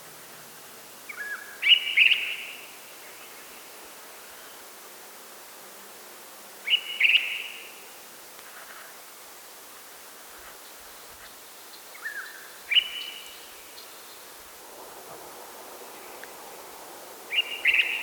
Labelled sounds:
White-spectacled Bulbul (Pycnonotus xanthopygos)
- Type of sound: song
- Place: Dead Sea Region, Be'er Sheva, South District, Israel
- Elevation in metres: -270
- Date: 2016-04-10 18:06